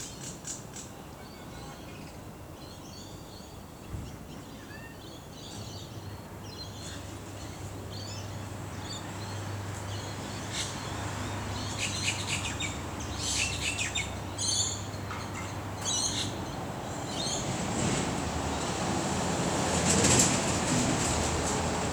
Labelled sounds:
Common Myna (Acridotheres tristis)